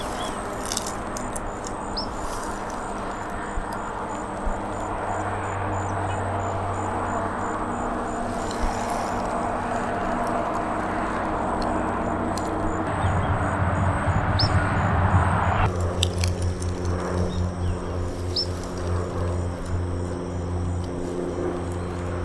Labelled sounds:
Vermilion Flycatcher (Pyrocephalus obscurus)
- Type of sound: call
- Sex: male
- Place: Cantá, Roraima, Brazil
- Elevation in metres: 80
- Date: 2017-01-27 15:30